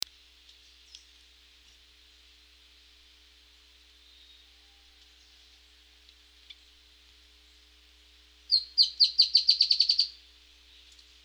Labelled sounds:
Dusky-tailed Antbird (Drymophila malura)
- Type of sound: song
- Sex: male, uncertain
- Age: adult
- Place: Parque Natural Municipal das Montanhas de Teresópolis, Teresópolis, RJ, Brazil
- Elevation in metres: 1200
- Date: 2019-08-18 07:44